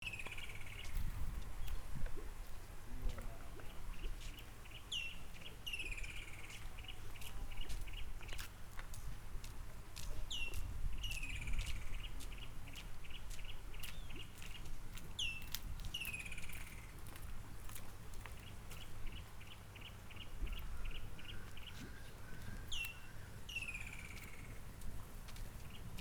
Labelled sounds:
Woodland Kingfisher (Halcyon senegalensis)
- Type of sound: call
- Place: Tarangire National Park, Tanzania
- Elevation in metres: 1200
- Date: 2017-02-17 06:30
- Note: The species of interest is the loudest one on the recording, the one producing the sharp twit followed by a descending trill, about every 3-4 seconds. Any other songs you can identify would also be appreciated